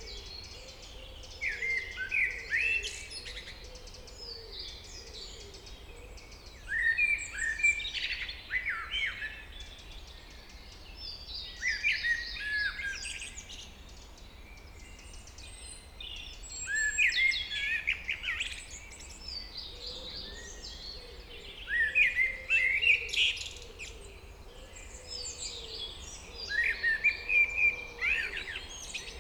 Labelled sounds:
Common Blackbird (Turdus merula)
- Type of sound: song